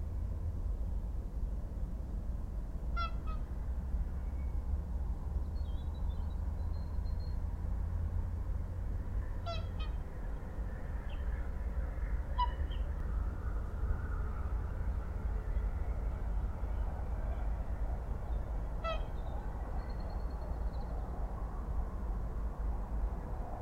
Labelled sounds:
Whooper Swan (Cygnus cygnus)
- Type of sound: nocturnal flight call